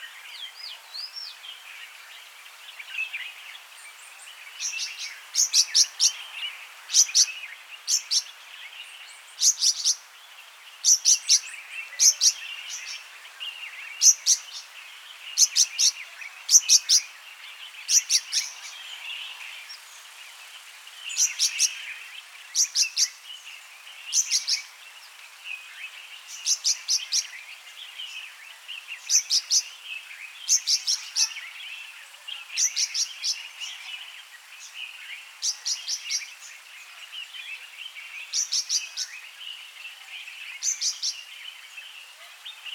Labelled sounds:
White-eyed Slaty Flycatcher (Melaenornis fischeri)
- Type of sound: call